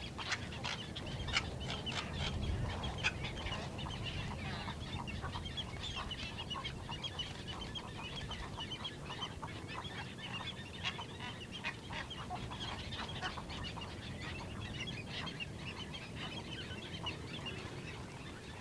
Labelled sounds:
Western Cattle Egret (Bubulcus ibis)
- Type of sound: song